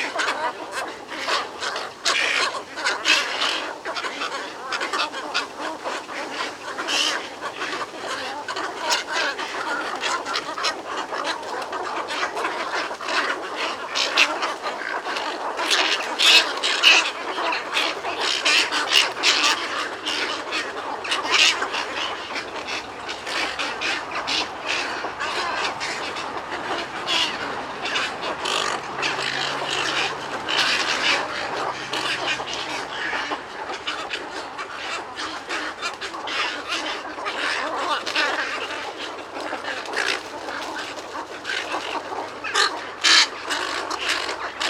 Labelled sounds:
Western Cattle Egret (Bubulcus ibis)